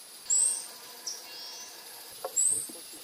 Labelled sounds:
Paradise Tanager (Tangara chilensis)
- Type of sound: song
- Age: adult
- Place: Sinop, Cascalheiras - Mato Grosso, Brazil
- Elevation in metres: 340
- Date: 2022-09-18 12:01
- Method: in the hand